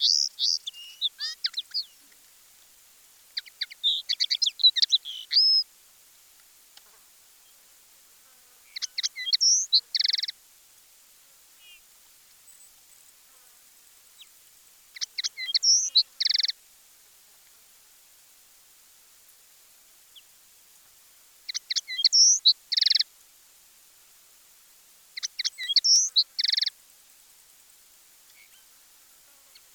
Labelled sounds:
Common Linnet (Linaria cannabina)
- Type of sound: song